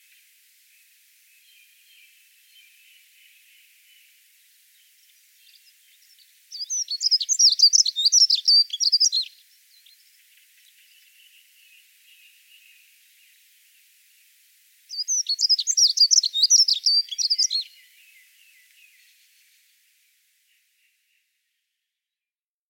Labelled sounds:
Dunnock (Prunella modularis)
- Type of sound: song